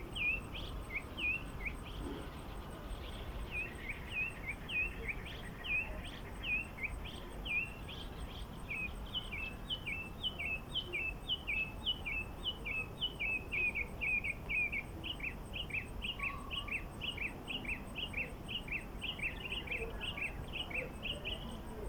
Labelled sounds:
African Thrush (Turdus pelios)
- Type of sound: song